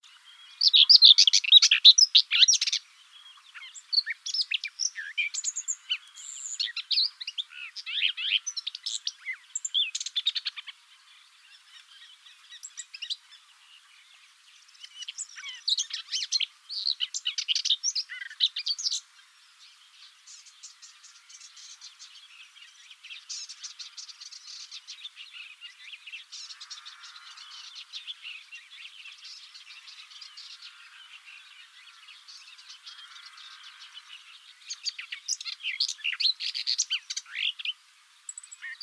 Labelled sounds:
Common Whitethroat (Curruca communis)
- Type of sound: song
- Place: Lesbos Prefecture, North Aegean, Egeo, Greece
- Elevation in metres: 10
- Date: 2014-04-25 18:30